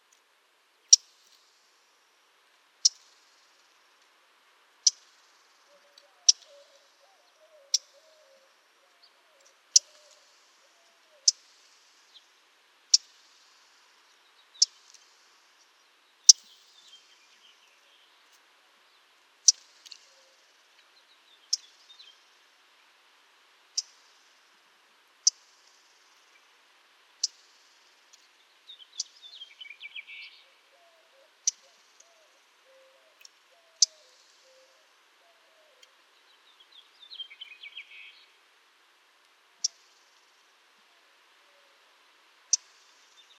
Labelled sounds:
MacGillivray's Warbler (Geothlypis tolmiei)
- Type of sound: call